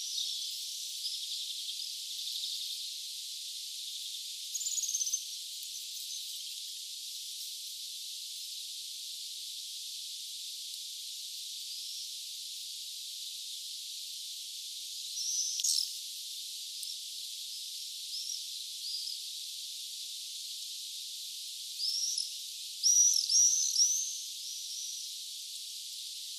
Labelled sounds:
Common Swift (Apus apus)
- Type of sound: flight call